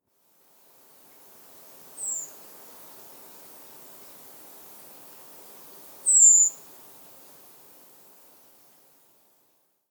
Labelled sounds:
Redwing (Turdus iliacus)
- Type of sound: flight call, nocturnal flight call
- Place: Arnhem, Arnhem, Gelderland, Netherlands
- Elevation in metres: 10
- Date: 2019-10-02 03:44